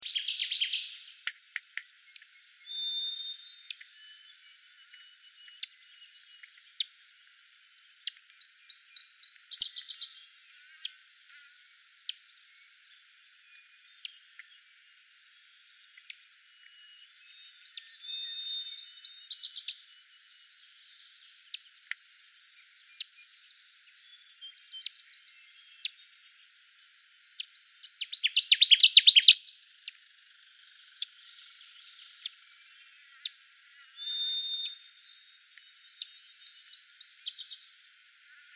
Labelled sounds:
Palm Warbler (Setophaga palmarum)
- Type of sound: call
- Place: Sax-Zim Bog, St. Louis Co., Minnesota, United States
- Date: 2007-06-13 06:10